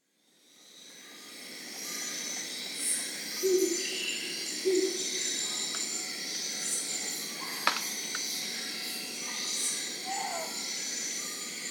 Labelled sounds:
Barred Eagle-Owl (Bubo sumatranus)
- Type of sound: song
- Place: Rainforest Discovery Centre, Sandakan, Sabah, Malaysia
- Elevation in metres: 50
- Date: 2015-07-22 22:30